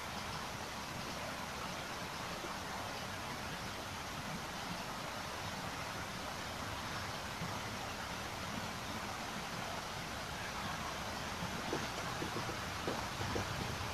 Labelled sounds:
European Green Woodpecker (Picus viridis)
- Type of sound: call